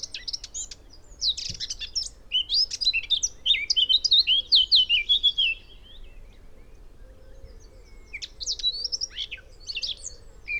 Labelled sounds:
Eurasian Blackcap (Sylvia atricapilla)
- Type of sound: song